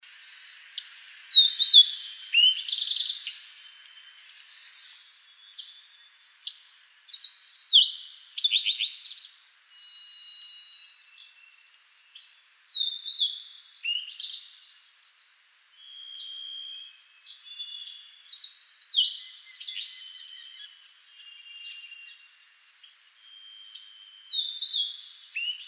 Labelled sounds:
Sooty Fox Sparrow (Passerella unalaschcensis)
- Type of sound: song
- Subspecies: chilcatensis
- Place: Fish Creek, near Hyder, Alaska, United States
- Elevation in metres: 40
- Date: 2014-06-23 13:31
- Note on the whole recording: This is a "Sooty" Fox Sparrow, the subspecies a recently-described one (different Webster, no relation!), for "onshore" fuliginosa that had been noted as different from fuliginosa at least starting with Swarth. Of more interest, the localities at which we saw and recorded chilcatensis are only 20-30 km from the Salmon Glacier locality (from which Andrew Spencer also has records) for what I am calling altivagans, of the "Slate-colored" group. The birds differ in plumage, habitat (chilcatensis is in thickets in wet, lowland sites, altivagans in subalpine or treeline stunted conifers, about 800m in elevation as a gap, although my coverage of that transect was brief and I don't know the limits of either), and somewhat in song. [Webster, J.D. Proc. Biol. Soc. Wash. 1983 for chilcatensis]